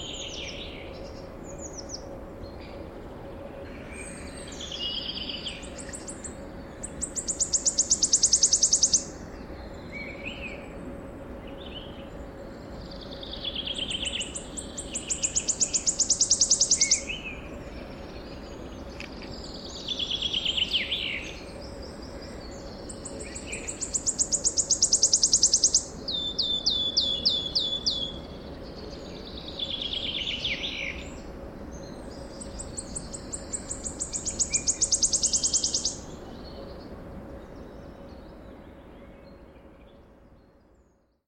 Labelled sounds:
Wood Warbler (Phylloscopus sibilatrix)
- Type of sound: song